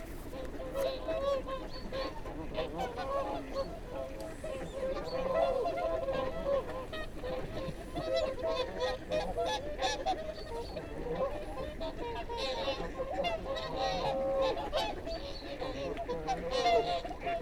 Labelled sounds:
Whooper Swan (Cygnus cygnus)
- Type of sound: call
- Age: adult
- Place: Caerlaverock WWT, Dumfriesshire, Scotland, United Kingdom
- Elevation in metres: 10
- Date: 2022-02-01 09:10
- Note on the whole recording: Whooper swan call ... dpa 4060 mics in parabolic to MixPre3 ... not edited ... background noise